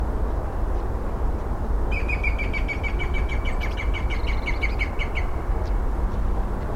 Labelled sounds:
European Green Woodpecker (Picus viridis)
- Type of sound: call
- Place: Chaudfontaine, Liège, Wallonie, Belgium
- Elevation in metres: 100
- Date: 2022-08-16 08:00